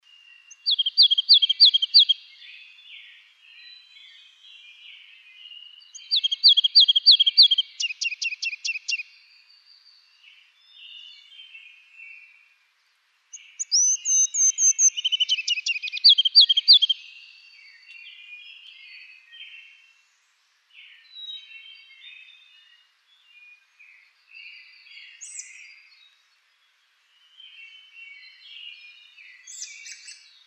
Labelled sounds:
Ruby-crowned Kinglet (Corthylio calendula)
- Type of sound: song
- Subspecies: grinnelli
- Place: Fish Creek, near Hyder, Alaska, United States
- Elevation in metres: 40
- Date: 2014-06-24 09:13
- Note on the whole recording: subspecies as used by Gibson & Kessel 1997, Browning 1979; singing from the top of a 20m conifer, then from the top third; 4th recording of this individual (first two not uploaded)